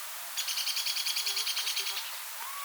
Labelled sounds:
Ladder-backed Woodpecker (Dryobates scalaris)
- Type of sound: call
- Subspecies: sinaloensis
- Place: El Fuerte, Sinaloa, Mexico
- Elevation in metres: 130
- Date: 2019-08-18 11:00